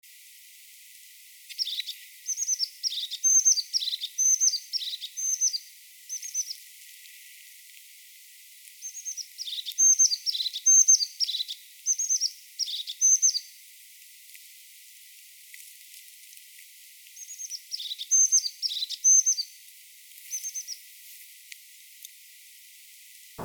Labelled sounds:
European Crested Tit (Lophophanes cristatus)
- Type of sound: song
- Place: Zvenigovsky District, Mari El Republic, Russian Federation
- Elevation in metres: 90
- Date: 2014-04-06 09:30